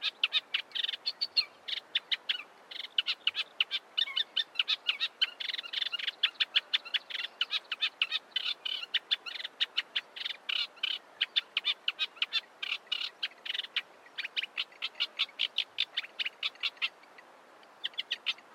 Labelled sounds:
African Reed Warbler (Acrocephalus baeticatus)
- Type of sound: song